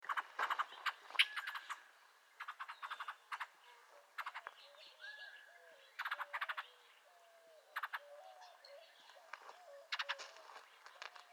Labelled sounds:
Curve-billed Thrasher (Toxostoma curvirostre)
- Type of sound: interaction calls
- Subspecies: celsum
- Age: adult
- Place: Portal, Arizona, United States
- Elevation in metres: 1400
- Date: 2022-06-03 07:39
- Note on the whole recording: primarily two adults in an extended chase-interaction, running after each other on the ground, also short flights; throughout this an uninvolved, uninterested fledged juvenile feeding in the middle of this pursuit; part of 1-2 week period of regular thrasher interactions in this area; much churring and chattering, a few regular calls, a couple of song phrases